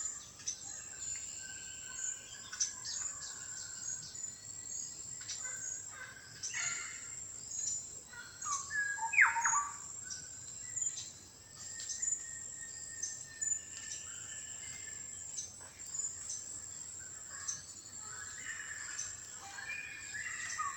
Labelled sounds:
Black-bellied Wren (Pheugopedius fasciatoventris)